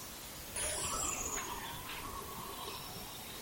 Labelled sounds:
Sumatran Green Pigeon (Treron oxyurus)
- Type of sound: call
- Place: Mount Kerinci, West Sumatra, Sumatra, Indonesia
- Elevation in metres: 2100
- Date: 2015-02-26 07:30